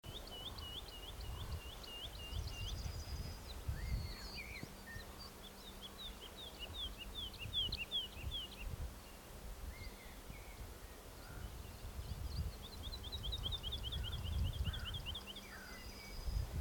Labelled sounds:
Woodlark (Lullula arborea)
- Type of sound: song
- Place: Strängnäs Municipality, Södermanlands län, Sweden
- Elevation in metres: 30
- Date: 2020-06-19 14:54